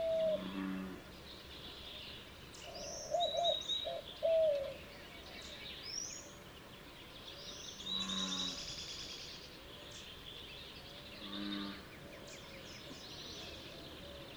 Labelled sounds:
White-winged Dove (Zenaida asiatica)
- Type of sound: song